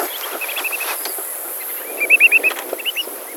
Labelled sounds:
Terek Sandpiper (Xenus cinereus)
- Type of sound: call
- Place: Narin Nuur, Dornod, Mongolia
- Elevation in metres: 600
- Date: 2019-07-17 09:00